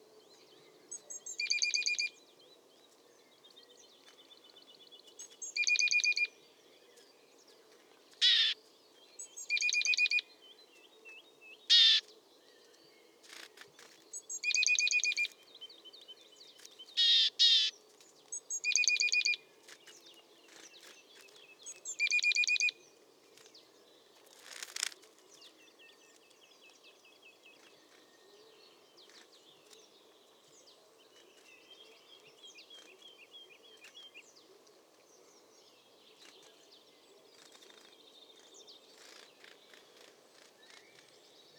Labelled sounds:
Willow Tit (Poecile montanus)
- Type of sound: aberrant, song
- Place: La Chaux-du-Dombief, Jura, Bourgogne-Franche-Comté, France
- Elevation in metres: 1000
- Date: 2021-04-17 07:30